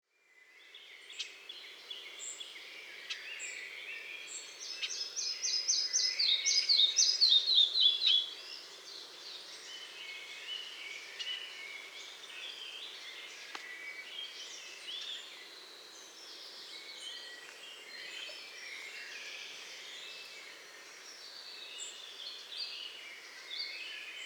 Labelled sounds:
Red-breasted Flycatcher (Ficedula parva)
- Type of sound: song
- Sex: male
- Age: adult
- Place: Borgholm Municipality, Kalmar County, Sweden
- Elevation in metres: 0
- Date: 2022-05-23 17:00